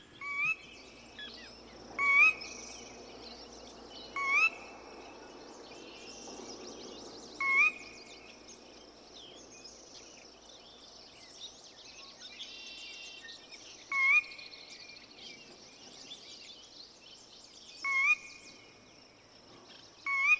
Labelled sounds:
Sora (Porzana carolina)
- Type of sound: call
- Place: Central Kootenay C (near Creston), Central Kootenay, British Columbia, Canada
- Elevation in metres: 550
- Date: 2005-05-31 10:00